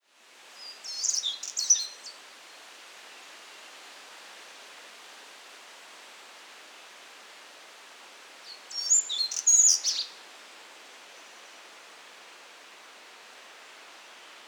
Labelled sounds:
Reunion Stonechat (Saxicola tectes)
- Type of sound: song
- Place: Forêt de Mare Longue, Saint-Philippe, Reunion Island, France
- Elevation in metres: 180
- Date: 2017-09-27 11:45
- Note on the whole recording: Same bird as XC401670 and XC401670. High-pass filtered (1500Hz, 6db)